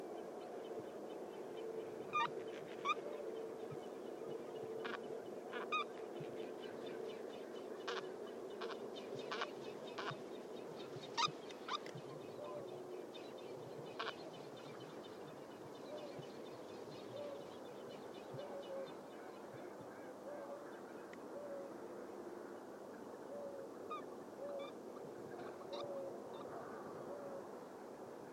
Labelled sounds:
Greater White-fronted Goose (Anser albifrons)
- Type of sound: flight call
- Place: North Slob, Wexford, County Wexford, Ireland
- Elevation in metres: 0
- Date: 2021-11-15 16:30